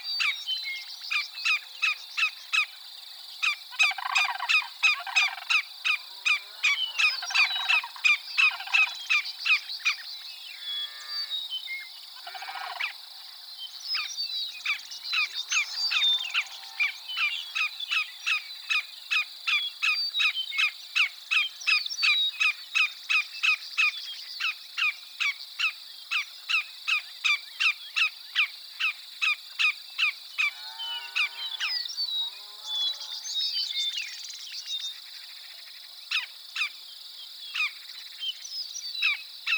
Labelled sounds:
Greater Yellowlegs (Tringa melanoleuca)